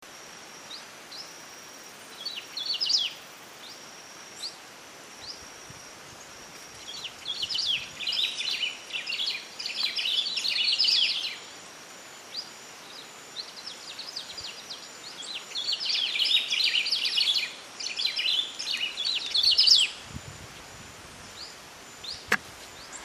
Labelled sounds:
Black-throated Saltator (Saltator atricollis)
- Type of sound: song
- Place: Municipio de Agua Boa, MT, Brazil
- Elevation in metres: 300